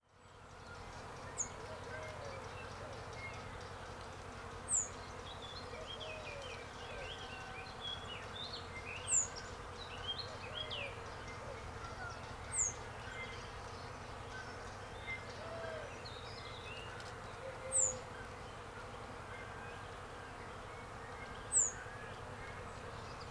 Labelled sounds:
Cirl Bunting (Emberiza cirlus)
- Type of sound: call
- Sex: female, male
- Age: adult
- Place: La Ramajería (near Barruecopardo), Salamanca, Castile and León, Spain
- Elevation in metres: 700
- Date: 2023-03-27 18:30
- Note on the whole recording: Couple calling